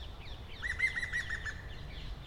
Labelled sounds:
European Green Woodpecker (Picus viridis)
- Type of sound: call
- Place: Villa Borghese, Italy
- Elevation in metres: 50
- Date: 2021-07-01 08:30